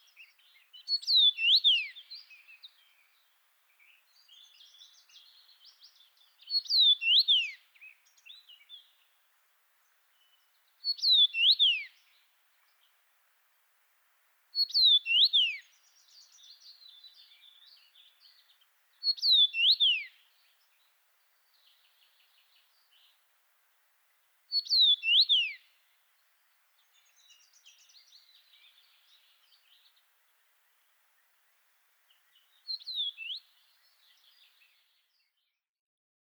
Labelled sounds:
Common Rosefinch (Carpodacus erythrinus)
- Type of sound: song